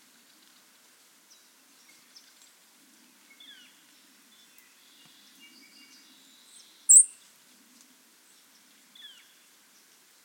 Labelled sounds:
Red Fox Sparrow (Passerella iliaca)
- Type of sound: call